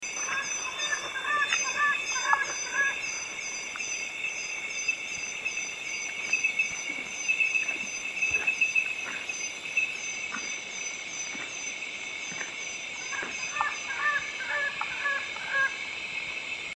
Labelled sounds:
Spot-breasted Ibis (Bostrychia rara)
- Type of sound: flight call
- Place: Ankasa NR, Ghana
- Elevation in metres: 100
- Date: 2016-04-09